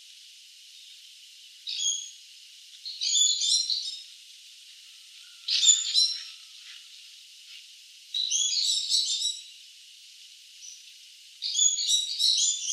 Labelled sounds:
Crested Ant Tanager (Habia cristata)
- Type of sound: song